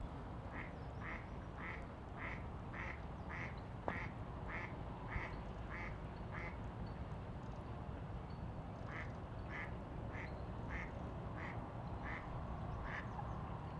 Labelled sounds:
Mallard (Anas platyrhynchos)
- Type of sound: call, song
- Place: Mykolaiv, Mykolaivs'kyi district, Lviv Oblast, Ukraine
- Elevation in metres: 280
- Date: 2023-03-09 06:00